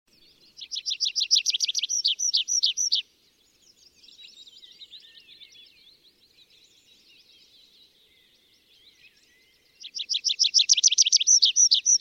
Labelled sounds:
Tree Pipit (Anthus trivialis)
- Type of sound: song
- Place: Älgarås, Tibro, Västergötland, Sweden
- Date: 2011-05-07 07:38